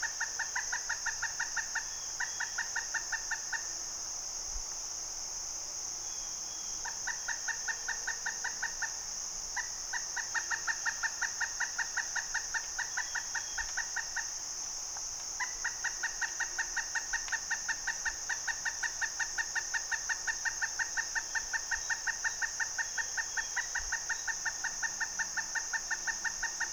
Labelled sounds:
Pileated Woodpecker (Dryocopus pileatus)
- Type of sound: call